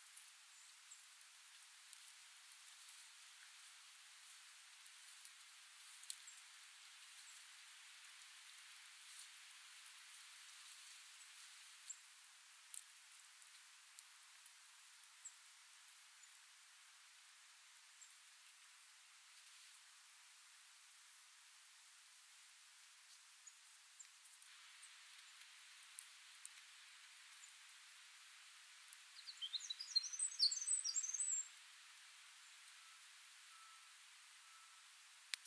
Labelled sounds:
Winter Wren (Troglodytes hiemalis)